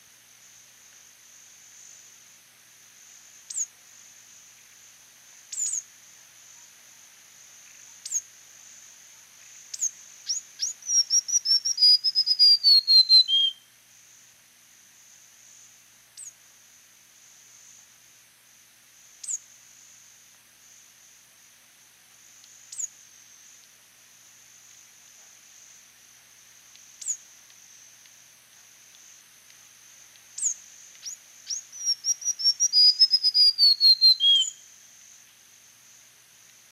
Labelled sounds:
White-rimmed Warbler (Myiothlypis leucoblephara)